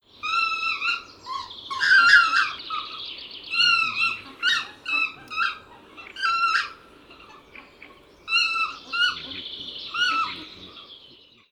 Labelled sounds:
Lesser White-fronted Goose (Anser erythropus)
- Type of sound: call
- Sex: male
- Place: Herrala, Hollola, Finland
- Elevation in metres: 90
- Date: 2016-04-13 07:00